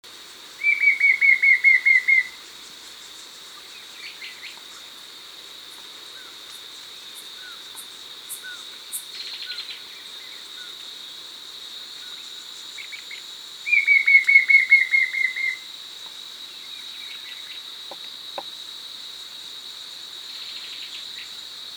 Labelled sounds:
White-shouldered Fire-eye (Pyriglena leucoptera)
- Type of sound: song
- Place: Boa Nova, BA - dry forest, Brazil
- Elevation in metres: 650
- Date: 2000-09-15 16:05
- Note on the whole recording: dry forest, near town - seen later